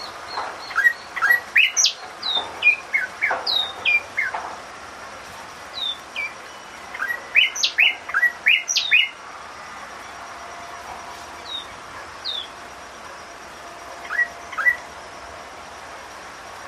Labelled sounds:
Long-billed Wren (Cantorchilus longirostris)
- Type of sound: song